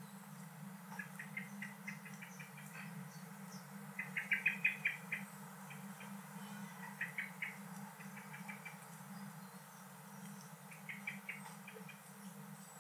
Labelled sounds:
Common Blackbird (Turdus merula)
- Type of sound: call